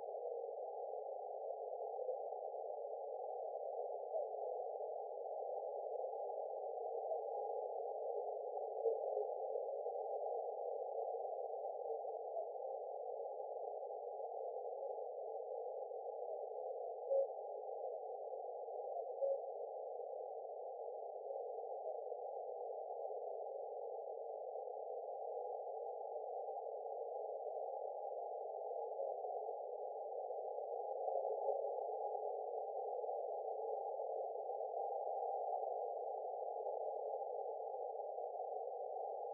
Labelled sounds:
Common Cuckoo (Cuculus canorus)
- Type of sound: song